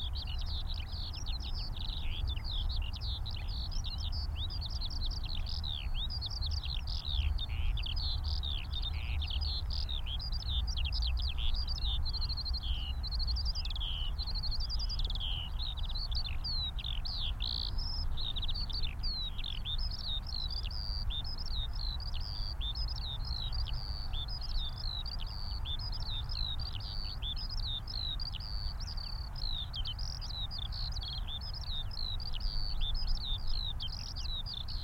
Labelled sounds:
Eurasian Skylark (Alauda arvensis)
- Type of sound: song